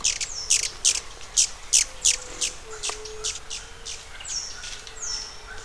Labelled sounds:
Berylline Hummingbird (Saucerottia beryllina)
- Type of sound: call
- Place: Pluma Hidalgo, Oaxaca, Mexico
- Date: 2001-03-14 09:00
- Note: ID certainty 100%. (Archiv. tape 122 side B track 12 seq. A)